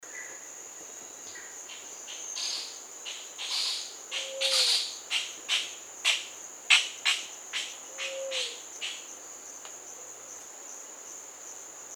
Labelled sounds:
Amazon Kingfisher (Chloroceryle amazona)
- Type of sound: alarm call, flight call
- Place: Reserva Patevaca, Finca Pastora, Arauca, Colombia
- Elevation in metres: 130
- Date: 2022-11-06 07:38
- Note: Being closely pursued down a narrow forested river by an unidentified Accipiter - passed me at great speed